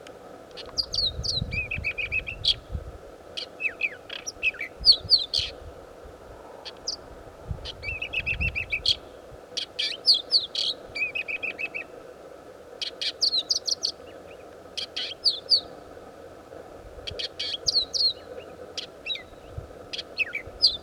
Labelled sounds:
Buff-streaked Chat (Campicoloides bifasciatus)
- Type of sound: song
- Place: Clarens Conservancy, Clarens, Free State, South Africa
- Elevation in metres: 1900
- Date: 2016-08-19 17:00
- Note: A male bird singing from the top of a large sandstone boulder in a rocky valley. There is some debate about whether or not this species ever mimics other birds. My impression is that at 00:01, 00:07 and 00:10 it is imitating a Jacobin Cuckoo (compare 5 seconds into XC390506, for example)